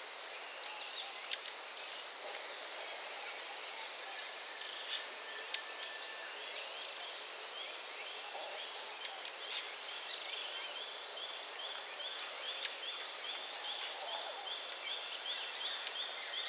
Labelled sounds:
Green-and-gold Tanager (Tangara schrankii)
- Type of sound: call